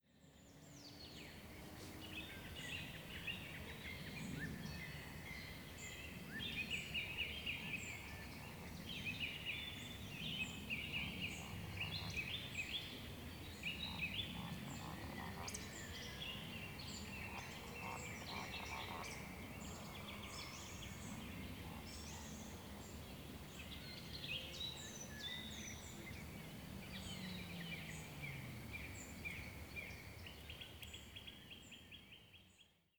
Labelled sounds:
Eurasian Woodcock (Scolopax rusticola)
- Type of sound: song
- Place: Naturpark Stromberg-Heuchelberg, Baden-Württemberg, Germany
- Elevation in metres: 300
- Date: 2021-06-02 21:31
- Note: Roding area of Eurasian Woodcock Scolopax rusticola in mixed forest. Recording starts with distant approach of singing Woodcock. Extract of XC657149. Equipment: Sony PCM-D100